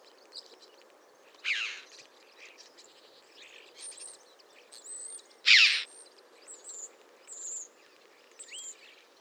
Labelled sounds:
Red-billed Chough (Pyrrhocorax pyrrhocorax)
- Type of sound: flight call
- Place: Ouessant, Finistère, Bretagne, France
- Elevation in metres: 20
- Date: 2020-08-16 09:00